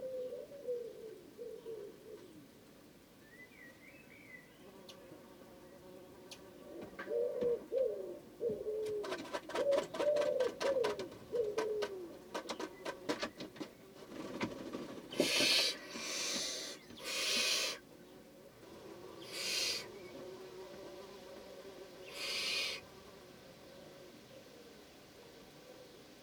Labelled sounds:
Western Barn Owl (Tyto alba)
- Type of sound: begging call